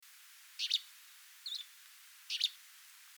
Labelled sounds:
American Grey Flycatcher (Empidonax wrightii)
- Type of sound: song
- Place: Lazy UO Ranch, Las Animas County, Colorado, United States
- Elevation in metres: 1700
- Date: 2014-05-24 08:02
- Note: The Gray Flycatcher is at the limit of its range here, but extensive pinyon-juniper habitat evidently supports breeding